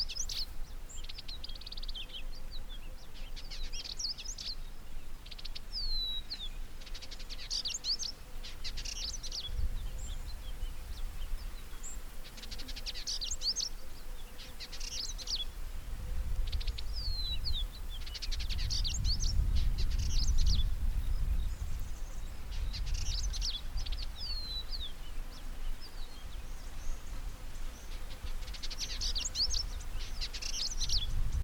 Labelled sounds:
Dusky Indigobird (Vidua funerea)